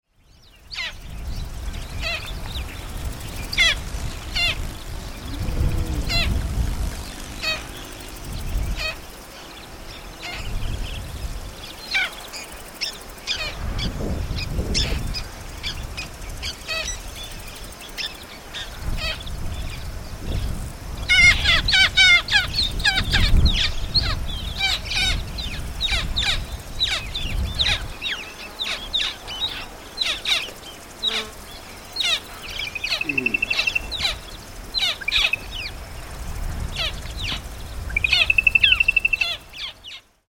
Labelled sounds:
Stresemann's Bushcrow (Zavattariornis stresemanni)
- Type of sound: call
- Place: Soda Plain, Ethiopia
- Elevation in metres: 1500
- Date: 2013-04-22 13:00